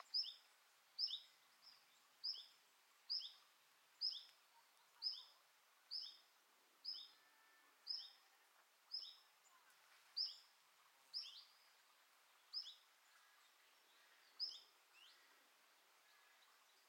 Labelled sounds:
Common Chiffchaff (Phylloscopus collybita)
- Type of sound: call
- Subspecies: collybita
- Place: Underhill Farm, Peak National Park, Staffordshire, England, United Kingdom
- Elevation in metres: 340
- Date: 2017-08-08 12:30